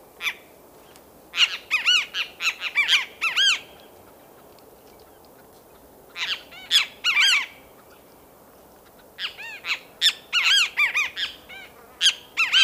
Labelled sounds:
Great Kiskadee (Pitangus sulphuratus)
- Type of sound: call